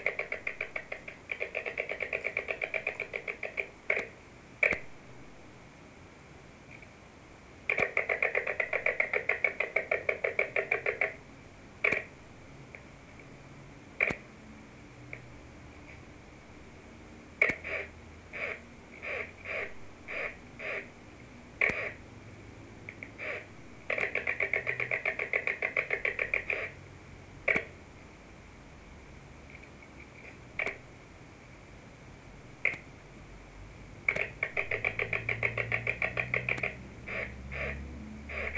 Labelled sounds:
Poecilimon martinae